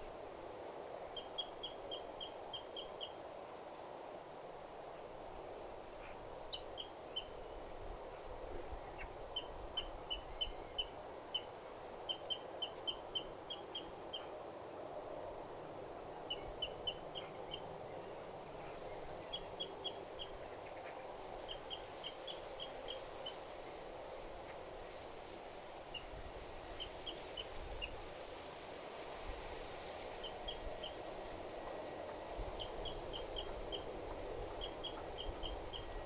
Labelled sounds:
Water Rail (Rallus aquaticus)
- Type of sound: call